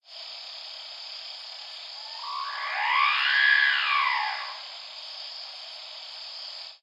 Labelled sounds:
Wattled Guan (Aburria aburri)
- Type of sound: song
- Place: Tarapoto tunnel road, San Martín, Peru
- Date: 2008-01-03 08:30
- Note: ID certainty 100%. (Archiv. tape 525 side A track 123 seq. A)